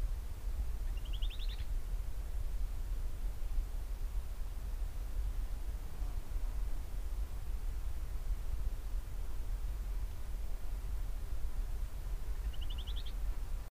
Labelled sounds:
White-chinned Thistletail (Asthenes fuliginosa)
- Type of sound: song